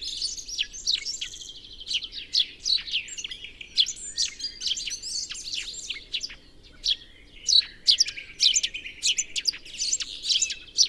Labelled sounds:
Eurasian Tree Sparrow (Passer montanus)
- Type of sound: call